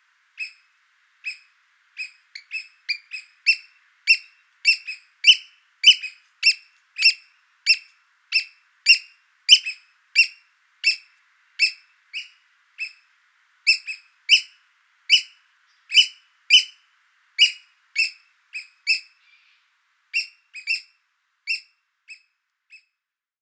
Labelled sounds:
Eurasian Oystercatcher (Haematopus ostralegus)